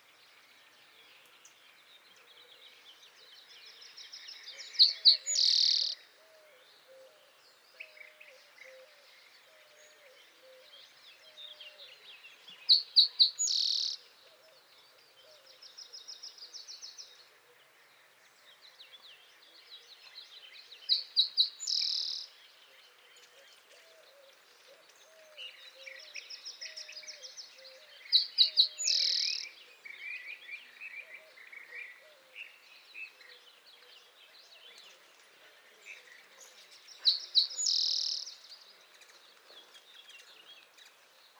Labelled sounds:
Spotted Towhee (Pipilo maculatus)
- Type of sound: song